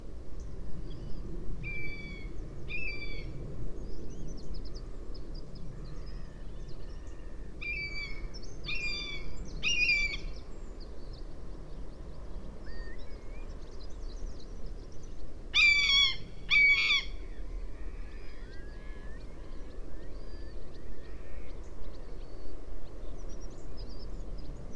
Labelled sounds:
Common Buzzard (Buteo buteo)
- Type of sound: call
- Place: Tacumshin Lake (East End), County Wexford, Ireland
- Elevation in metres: 0
- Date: 2022-08-07 06:00